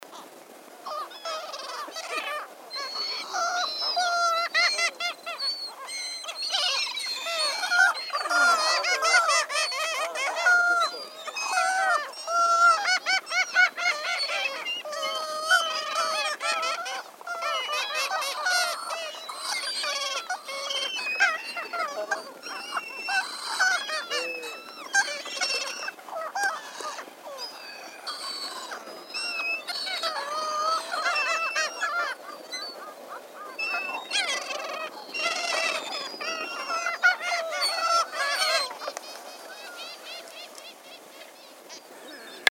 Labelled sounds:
Sooty Gull (Ichthyaetus hemprichii)
- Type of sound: call
- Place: Makkah Province, Saudi Arabia
- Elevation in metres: 0
- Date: 2014-01-19 08:00
- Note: Several individuals fighting over rubbish. High calls are from juveniles